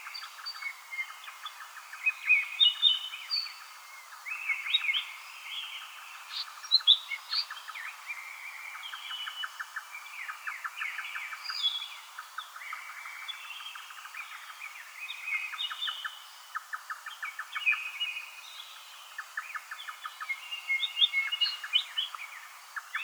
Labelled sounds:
Black-breasted Thrush (Turdus dissimilis)
- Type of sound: song